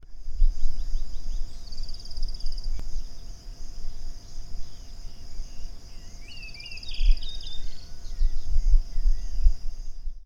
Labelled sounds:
Black Cuckooshrike (Campephaga flava)
- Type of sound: call
- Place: Kolwezi, Katanga, Congo (Democratic Republic)
- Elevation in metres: 1300
- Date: 2017-10-21 08:30
- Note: Miombo scrub habitat. Bird perched in tree about 8 m above ground